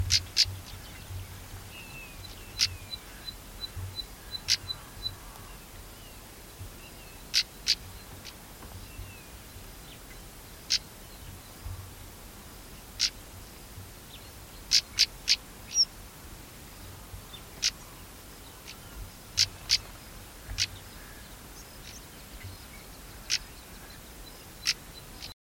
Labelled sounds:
African Stonechat (Saxicola torquatus)
- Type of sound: call
- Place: Grahamstown, Western District, Eastern Cape, South Africa
- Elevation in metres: 650
- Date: 2014-10-14 16:30
- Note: No modification of sound recording. Low vegetation and grassland. May have had a nest near by